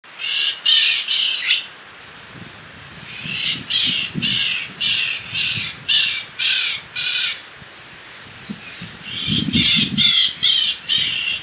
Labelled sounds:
Peach-fronted Parakeet (Eupsittula aurea)
- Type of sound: song
- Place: Santa Cruz Cabrália, Santa Cruz Cabrália, Bahia, Brazil
- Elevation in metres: 10
- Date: 2017-07-28 09:07